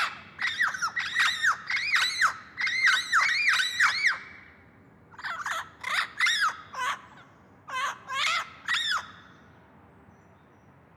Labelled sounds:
Yellow-headed Amazon (Amazona oratrix)
- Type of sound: call